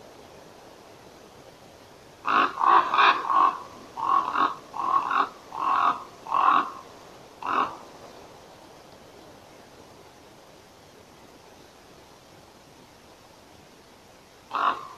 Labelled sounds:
Northern Raven (Corvus corax)
- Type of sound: call